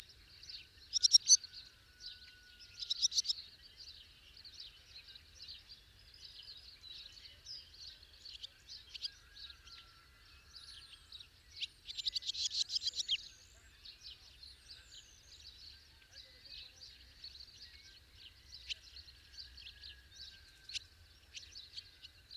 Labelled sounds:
Barn Swallow (Hirundo rustica)
- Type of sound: song
- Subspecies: erythrogaster
- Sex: male
- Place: Iztapalapa (near Ciudad de México), Ciudad de México, Mexico
- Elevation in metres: 2200
- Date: 2021-03-23 07:30